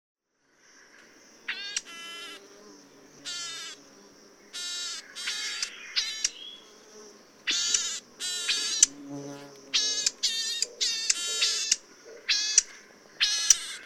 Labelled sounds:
Grey-backed Camaroptera (Camaroptera brevicaudata)
- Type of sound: call
- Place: Nyachisala Forest, Kakoma, Mwinilunga, Northwestern Province, Zambia
- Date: 2019-09-18 17:30